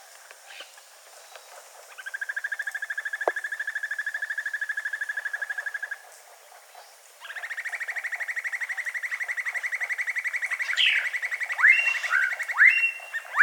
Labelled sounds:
White-necked Puffbird (Notharchus hyperrhynchus)
- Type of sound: song
- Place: La Ensenada Lodge, Puntarenas, Costa Rica
- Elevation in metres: 20
- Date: 2022-04-24 10:00